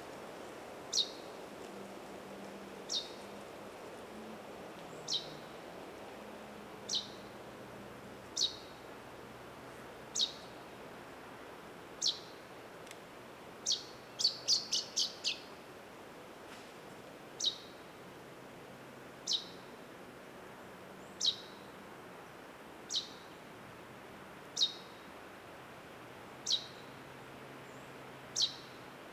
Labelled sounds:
Common Chaffinch (Fringilla coelebs)